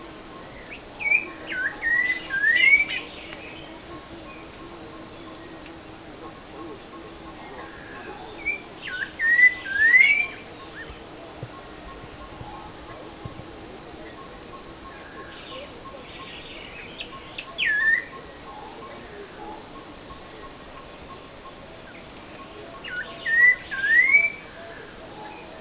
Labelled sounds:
Tanzanian Illadopsis (Illadopsis distans)
- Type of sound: song
- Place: Pugu Hills Nature Forest, Tanzania
- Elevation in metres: 216
- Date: 2021-04-27 07:38